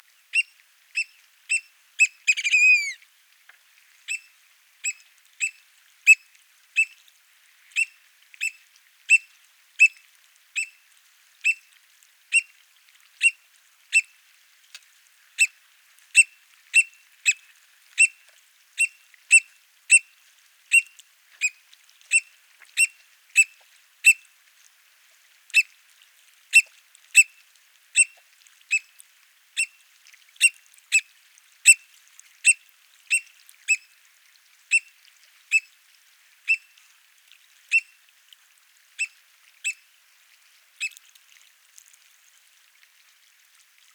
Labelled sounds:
American Oystercatcher (Haematopus palliatus)
- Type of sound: alarm call
- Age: adult
- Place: Topolobampo, Ahome, Sinaloa, Mexico
- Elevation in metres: 40
- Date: 2020-06-29 06:30
- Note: Mic. parabólico MA1Len 13" en Tascam DR40-X